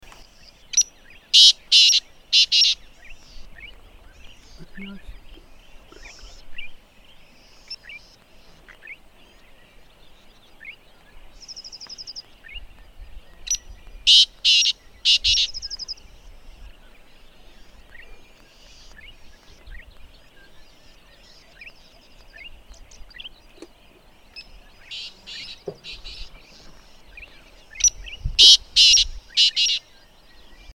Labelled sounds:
Black Francolin (Francolinus francolinus)
- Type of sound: call
- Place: Dhikala Corbett National Park, India
- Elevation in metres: 400
- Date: 2016-06-12 07:30